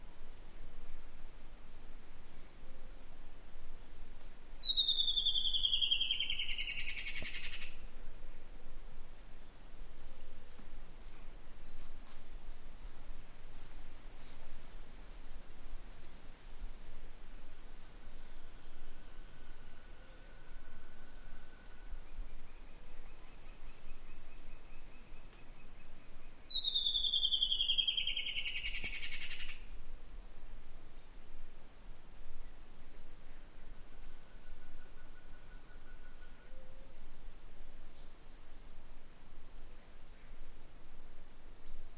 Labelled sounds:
White-bellied Antbird (Myrmeciza longipes)
- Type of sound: song
- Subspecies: griseipectus
- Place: Rewa, Guyana
- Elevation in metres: 100
- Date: 2010-03-18 08:00